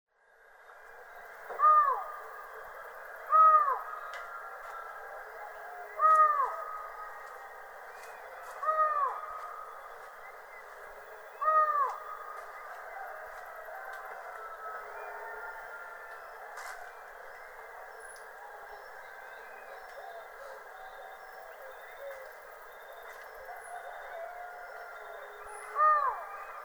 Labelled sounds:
Collared Forest Falcon (Micrastur semitorquatus)
- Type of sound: song
- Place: Morazan, El Salvador
- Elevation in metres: 1400
- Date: 2014-03-29 05:00